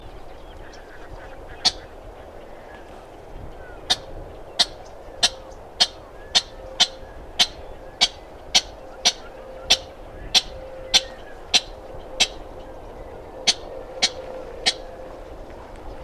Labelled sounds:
Ridgway's Rail (Rallus obsoletus)
- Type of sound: call
- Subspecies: yumanensis
- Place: Salton Sea, CA, United States
- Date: 2007-02-14 08:05
- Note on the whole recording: ID certainty 70%. (Archiv. tape 500 side A track 46 seq. A)